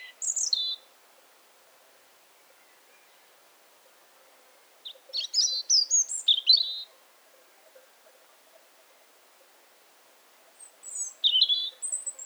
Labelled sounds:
European Robin (Erithacus rubecula)
- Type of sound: song